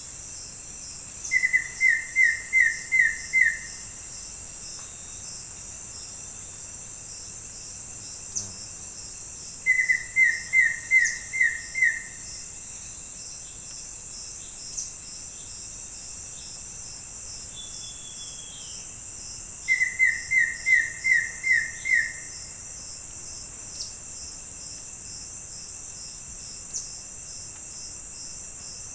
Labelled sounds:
Goeldi's Antbird (Percnostola goeldii)
- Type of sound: song